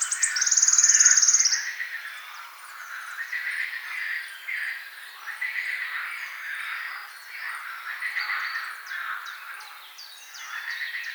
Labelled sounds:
Wood Warbler (Phylloscopus sibilatrix)
- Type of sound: song